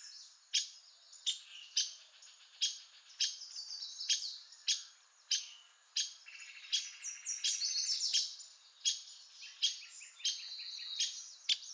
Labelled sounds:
Ladder-backed Woodpecker (Dryobates scalaris)
- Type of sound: call